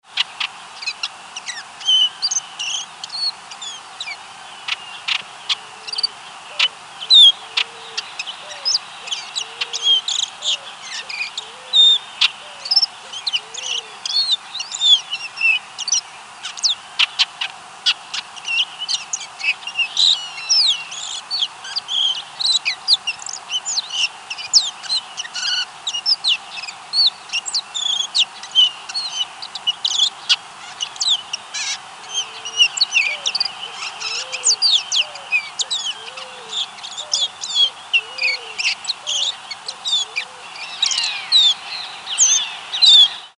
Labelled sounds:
Greyish Baywing (Agelaioides badius)
- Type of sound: song
- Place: Lobos, Buenos Aires, Argentina
- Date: 1978-08-01